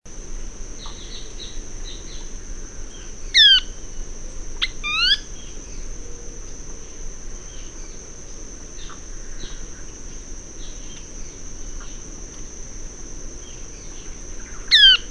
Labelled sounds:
White-lored Spinetail (Synallaxis albilora)
- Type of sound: song
- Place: Pousada Araras, Pantanal, MT, Brazil
- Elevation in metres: 120
- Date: 2003-12-04 09:35
- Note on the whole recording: seasonally flooded pasture and gallery woodland